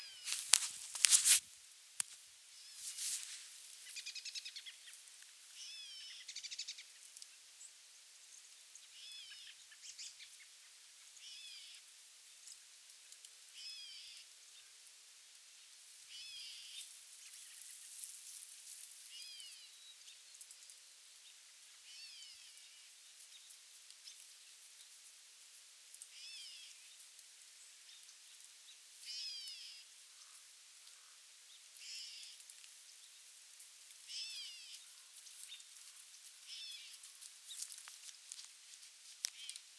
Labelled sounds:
Grey Catbird (Dumetella carolinensis)
- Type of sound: call
- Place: Humboldt River Ranch, Pershing County, Nevada, United States
- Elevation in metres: 1300
- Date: 2022-12-15 12:00